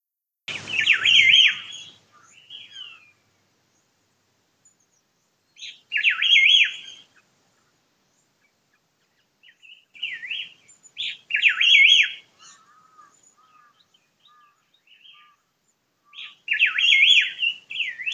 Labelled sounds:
Variegated Laughingthrush (Trochalopteron variegatum)
- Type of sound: song
- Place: Ayubia National Park, Rawalpindi District, Khyber Pakhtunkhwa, Pakistan
- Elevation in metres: 2700
- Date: 2013-07-25 09:30
- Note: small flock moving